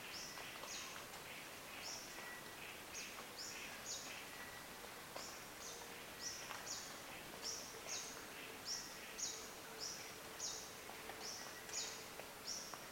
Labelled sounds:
White-tailed Crested Flycatcher (Elminia albonotata)
- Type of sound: call